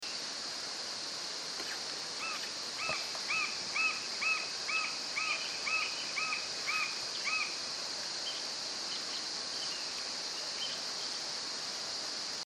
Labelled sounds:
Green-barred Woodpecker (Colaptes melanochloros)
- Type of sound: song
- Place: Viçosa, Minas Gerais, Brazil
- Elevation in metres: 800
- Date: 2013-04-28 07:30